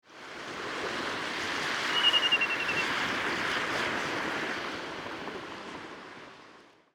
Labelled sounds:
Wandering Tattler (Tringa incana)
- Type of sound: call
- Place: Safety Sound, Nome Census Area, Alaska, United States
- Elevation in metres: 0
- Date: 2017-06-08 14:11